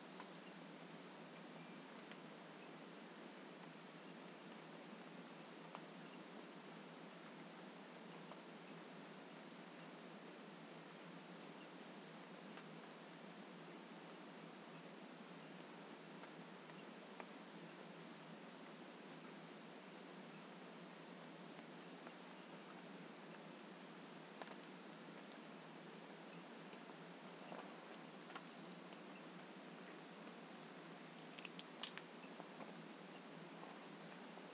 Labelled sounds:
White-browed Spinetail (Hellmayrea gularis)
- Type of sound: song